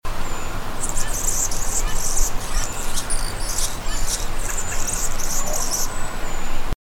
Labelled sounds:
Anna's Hummingbird (Calypte anna)
- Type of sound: song
- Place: Royal Roads University, Colwood, Vancouver Island, BC, Canada
- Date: 2012-08-25 09:36